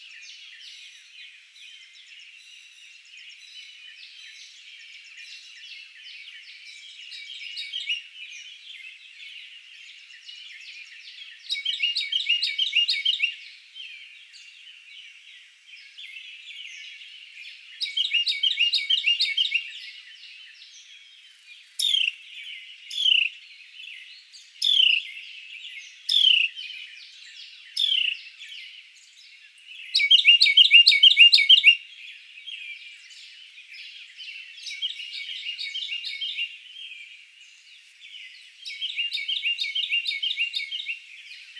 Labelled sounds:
Carolina Wren (Thryothorus ludovicianus)
- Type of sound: song
- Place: Hendrix Habitat - Fairview, Williamson County, Tennessee, United States
- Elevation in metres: 260
- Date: 2020-05-14 05:00
- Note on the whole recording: Recorded using iPhone 11 Pro Max with iQ7 microphone